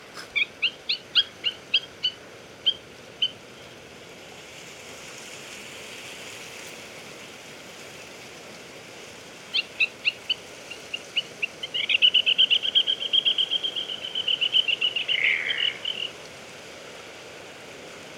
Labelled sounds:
Tuamotu Sandpiper (Prosobonia parvirostris)
- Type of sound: flight call, song
- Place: Anaa, Îles Tuamotu, Îles Tuamotu-Gambier, France
- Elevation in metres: 0
- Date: 2021-01-20 16:20